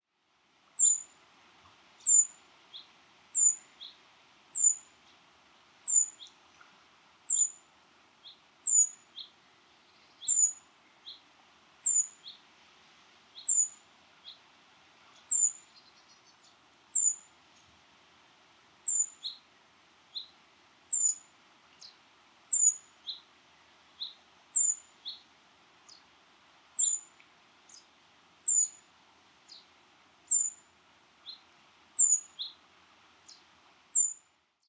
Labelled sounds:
Eurasian Treecreeper (Certhia familiaris)
- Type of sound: call
- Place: Bådahällan, Umeå Municipality, Västerbotten County, Sweden
- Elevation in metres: 0
- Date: 2023-05-01 07:00
- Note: SNR 41dB (ISO/ITU)